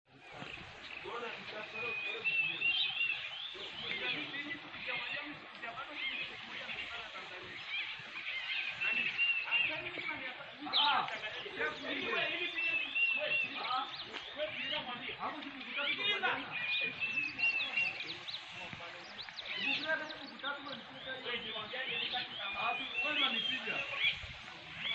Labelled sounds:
Diederik Cuckoo (Chrysococcyx caprius)
- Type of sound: song
- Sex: male
- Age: adult
- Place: Mandegee farm, oloitoktok, Kenya
- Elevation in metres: 1500
- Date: 2021-01-10 10:44